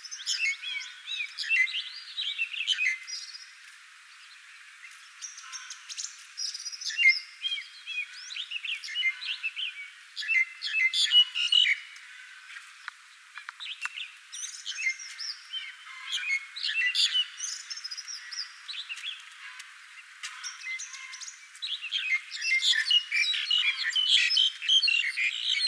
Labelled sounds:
Black-collared Starling (Gracupica nigricollis)
- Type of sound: song